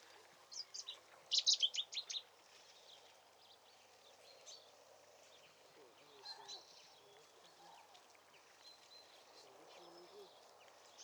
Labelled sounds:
Cetti's Warbler (Cettia cetti)
- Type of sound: shy song, song
- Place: Lingé, Indre, Centre-Val de Loire, France
- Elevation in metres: 90
- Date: 2021-01-16 10:00